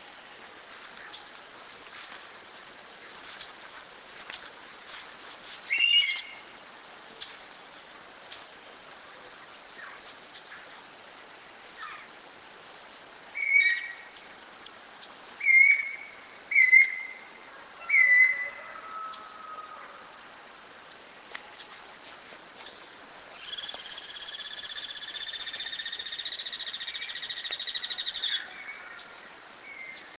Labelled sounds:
Guira Cuckoo (Guira guira)
- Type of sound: Song and flight calls
- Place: Birigui, Sao Paulo state, Brazil
- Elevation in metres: 390
- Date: 2006-12-28 17:30